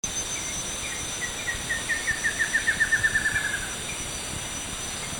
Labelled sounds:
Scarlet-rumped Trogon (Harpactes duvaucelii)
- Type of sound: song
- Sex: male
- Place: Taman Negara National Park, Malaysia
- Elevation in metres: 110
- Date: 1984-04-27 12:30
- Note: One male up in tree in level forest along Tahan River trail